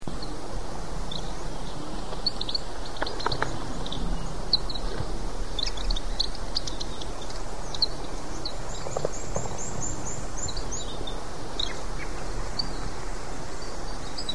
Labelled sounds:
Violet-throated Starfrontlet (Coeligena violifer)
- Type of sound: flight call
- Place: Chojña Khota, first lower camp; near Inquisivi, La Paz, Bolivia
- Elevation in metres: 3100
- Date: 1993-12-08 6:30